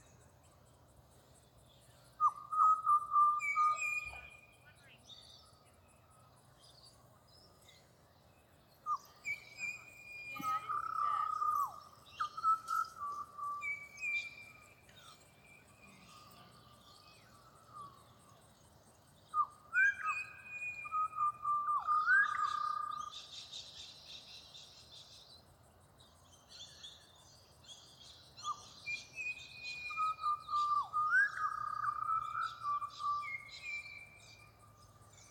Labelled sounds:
Pied Butcherbird (Cracticus nigrogularis)
- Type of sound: call
- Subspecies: nigrogularis
- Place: Aspley, Brisbane City, Queensland, Australia
- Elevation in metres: 30
- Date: 2020-01-07 06:49
- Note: pair calling from treetop; presumably a territorial call since another pair in distance are making similar vocalisations